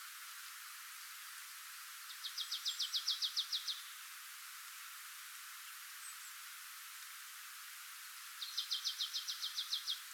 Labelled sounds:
Marsh Tit (Poecile palustris)
- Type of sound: song